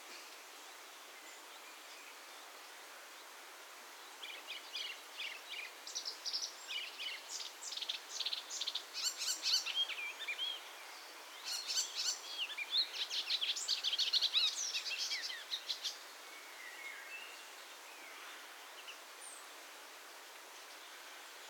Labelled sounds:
Icterine Warbler (Hippolais icterina)
- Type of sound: song